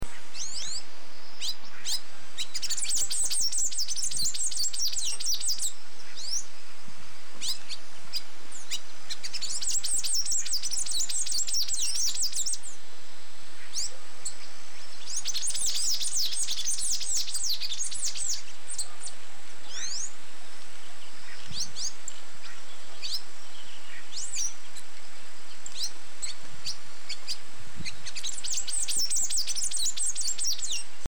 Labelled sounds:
Palm Tanager (Thraupis palmarum)
- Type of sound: call, song
- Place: Reserva Ecológica de Guapiaçu, RJ, Brazil
- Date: 2006-10-10 11:28